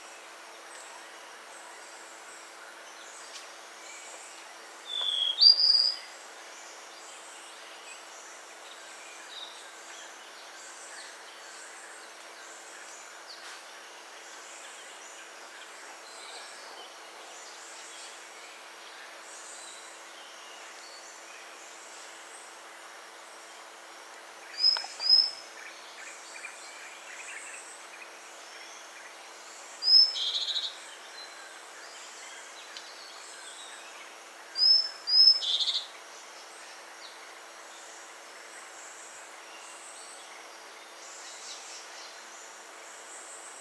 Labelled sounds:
Palawan Flycatcher (Ficedula platenae)
- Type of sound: song